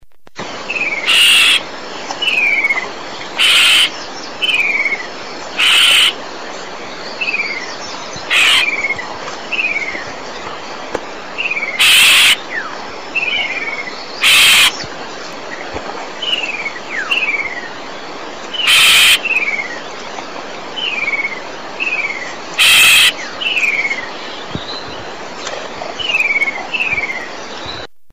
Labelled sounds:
Indian Grassbird (Graminicola bengalensis)
- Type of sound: call
- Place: Chitwan, Narayani, Central Development Region, Nepal
- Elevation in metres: 190
- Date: 2008-02-18